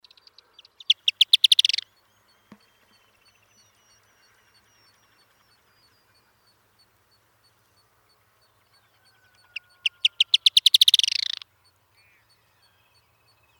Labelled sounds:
Firewood-gatherer (Anumbius annumbi)
- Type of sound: song
- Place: Barra do Quaraí, Brazil
- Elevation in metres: 70
- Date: 2004-08-27 09:43